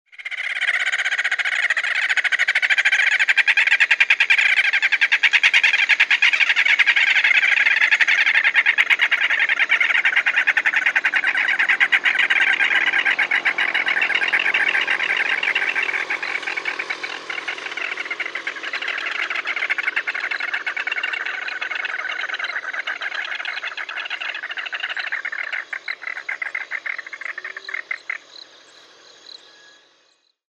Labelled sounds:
Chaplin's Barbet (Lybius chaplini)
- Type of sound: song
- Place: farms west of Chisamba, Central province, Zambia
- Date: 2017-12-04 06:30
- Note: Chorus of at least 2 birds